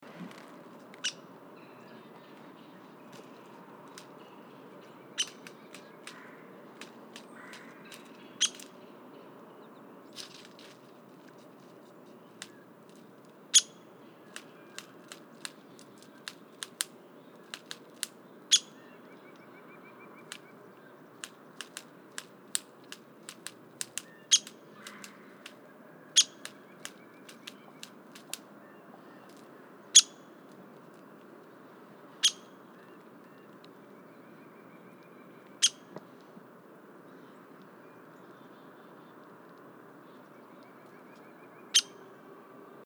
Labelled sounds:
Downy Woodpecker (Dryobates pubescens)
- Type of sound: call
- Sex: male
- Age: adult
- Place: Beaver Brook Great Meadow, Hollis, Hillsborough County, New Hampshire, United States
- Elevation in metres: 60
- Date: 2020-02-17 08:00